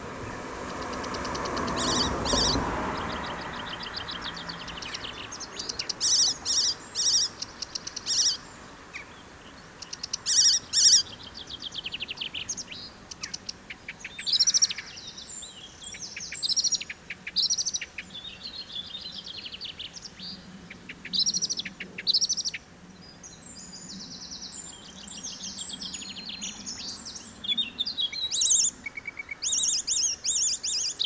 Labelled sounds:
Icterine Warbler (Hippolais icterina)
- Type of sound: song